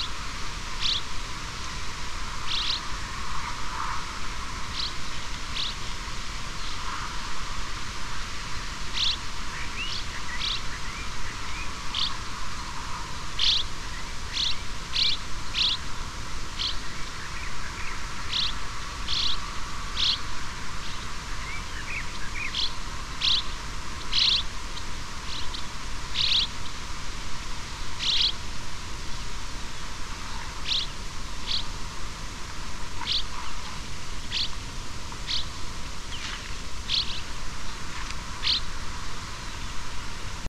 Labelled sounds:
Southern Rough-winged Swallow (Stelgidopteryx ruficollis)
- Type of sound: song